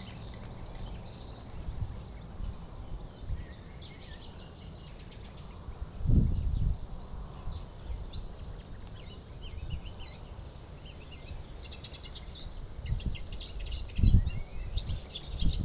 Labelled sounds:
Icterine Warbler (Hippolais icterina)
- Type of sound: song